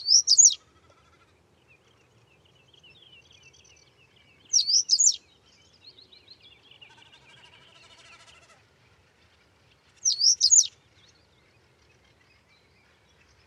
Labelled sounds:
Citrine Wagtail (Motacilla citreola)
- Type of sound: song